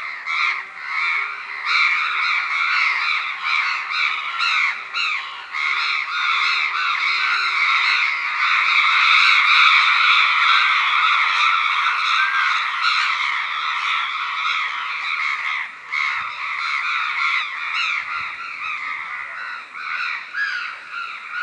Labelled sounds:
House Crow (Corvus splendens)
- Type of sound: call